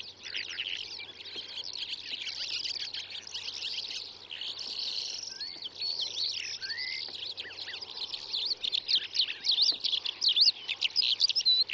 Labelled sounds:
Calandra Lark (Melanocorypha calandra)